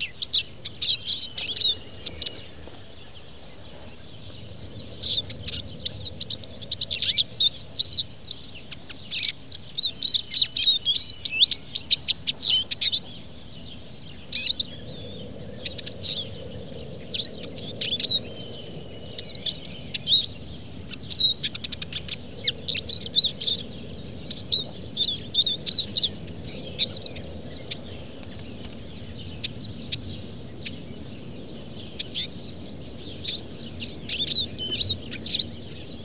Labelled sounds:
Eurasian Siskin (Spinus spinus)